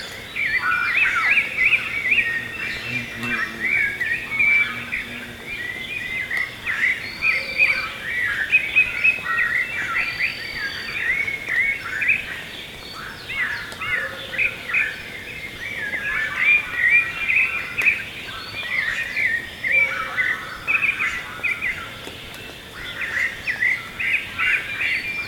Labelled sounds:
Rufous-bellied Thrush (Turdus rufiventris)
- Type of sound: song